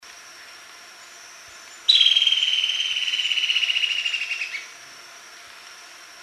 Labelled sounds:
Ceara Woodcreeper (Xiphorhynchus atlanticus)
- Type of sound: song
- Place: Estação Ecológica de Murici, Murici, Alagoas, Brazil
- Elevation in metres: 590
- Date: 2007-04-19 13:00